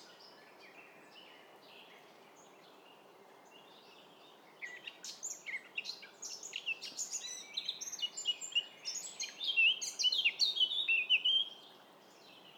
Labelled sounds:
Eurasian Blackcap (Sylvia atricapilla)
- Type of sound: song